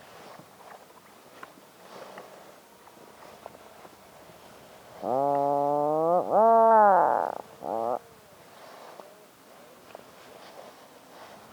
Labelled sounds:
Atlantic Puffin (Fratercula arctica)